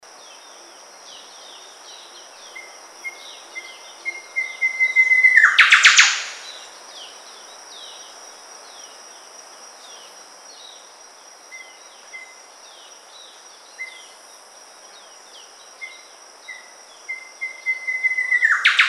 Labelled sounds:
Oriole Whistler (Pachycephala orioloides)
- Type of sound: song
- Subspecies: centralis
- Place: Kolombangara, Hambere-Camp Prof route 450-600m, New Georgia Group, Western Province, Solomon Islands
- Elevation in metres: 500
- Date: 2015-09-05 12:19